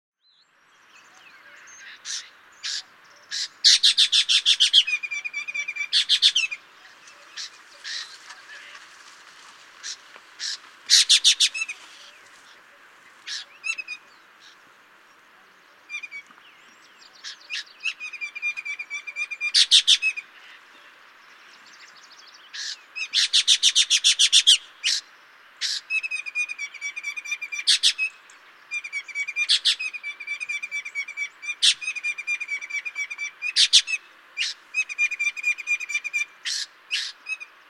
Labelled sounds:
Giant Babax (Pterorhinus waddelli)
- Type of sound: call, song
- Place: Monastery south of Lhasa, China
- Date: 2019-07-24 09:00